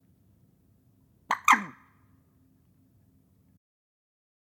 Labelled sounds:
Common Moorhen (Gallinula chloropus)
- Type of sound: call
- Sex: female
- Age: adult
- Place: Great Britain (near Hessay), York, England, United Kingdom
- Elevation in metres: 20
- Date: 2020-03-26 01:00
- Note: mics placed by roosting site